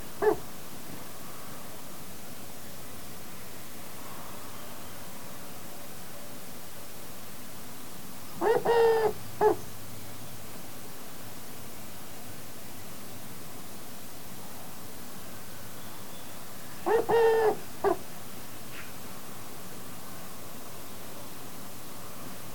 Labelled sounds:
Eurasian Collared Dove (Streptopelia decaocto)
- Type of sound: call